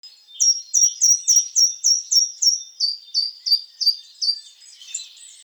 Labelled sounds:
Short-toed Treecreeper (Certhia brachydactyla)
- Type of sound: call
- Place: Egelsee, near Hofstetten, Landsberg/Lech, Oberbayern, Bayern, Germany
- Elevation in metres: 650
- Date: 2016-03-20 05:57